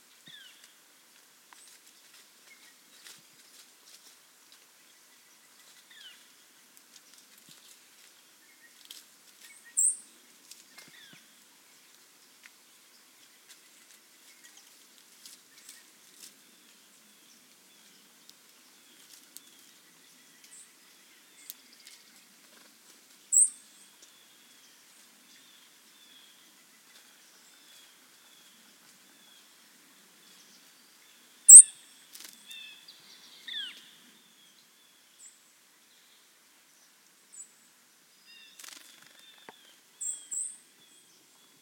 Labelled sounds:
Red Fox Sparrow (Passerella iliaca)
- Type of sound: call